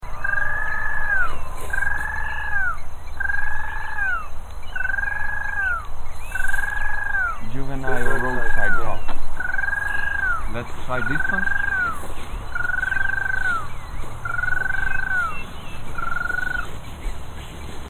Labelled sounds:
Ash-throated Crake (Mustelirallus albicollis)
- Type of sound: song
- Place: 'Snipe Spot', Cachoeiras de Macacu, RJ, Brazil
- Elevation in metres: 30
- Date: 2014-09-22 17:35
- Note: Singing bird from marsh in ag field. Midrange noise between 4 and 6 kHz filtered